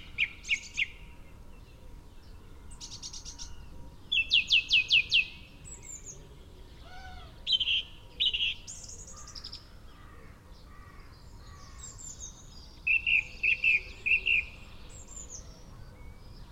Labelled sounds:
Song Thrush (Turdus philomelos)
- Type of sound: song